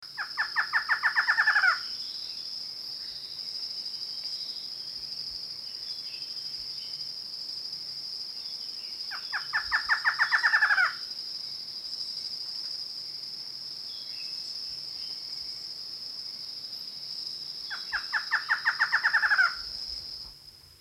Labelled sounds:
Bar-crested Antshrike (Thamnophilus multistriatus)
- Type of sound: song
- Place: just outside RNA Reinita Cielo Azul, San Vicente de Chucurí, Santander, Colombia
- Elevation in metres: 1500
- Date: 2007-04-29